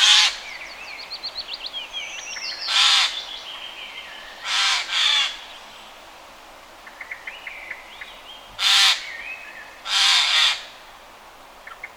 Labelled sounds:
Eurasian Jay (Garrulus glandarius)
- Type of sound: call